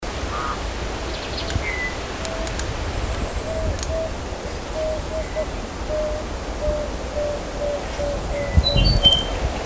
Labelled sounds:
Black-billed Wood Dove (Turtur abyssinicus)
- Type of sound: Song
- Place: Winneba Plains, Ghana
- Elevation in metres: 100
- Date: 2010-03-02
- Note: Calling from middle of a copse of bushes in grassland